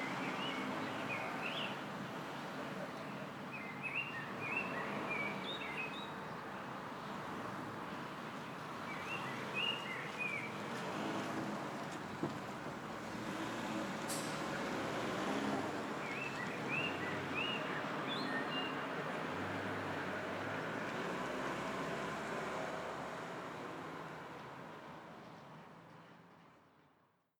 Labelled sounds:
Common Blackbird (Turdus merula)
- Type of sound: song